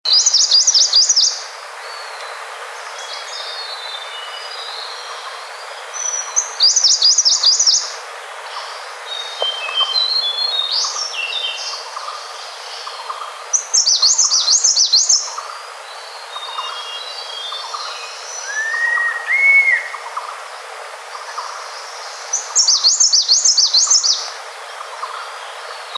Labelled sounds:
Blyth's Leaf Warbler (Phylloscopus reguloides)
- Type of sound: song
- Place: Ngoc Linh Nature Reserve, Đắk Glei District, Kon Tum, Vietnam
- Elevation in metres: 1900
- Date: 2023-03-12 07:30